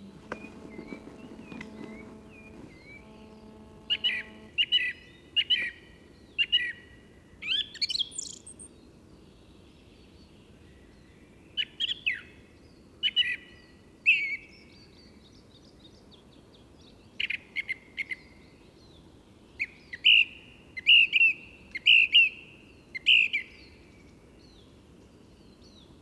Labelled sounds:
Song Thrush (Turdus philomelos)
- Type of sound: song